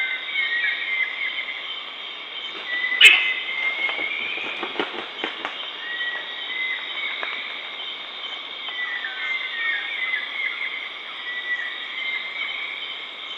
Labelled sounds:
Hook-billed Kingfisher (Melidora macrorrhina)
- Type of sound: song